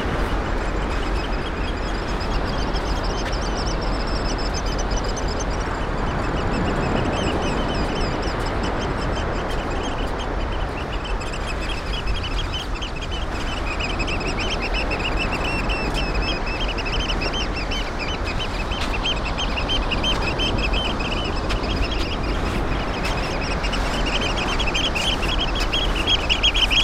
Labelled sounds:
Eurasian Oystercatcher (Haematopus ostralegus)
- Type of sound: call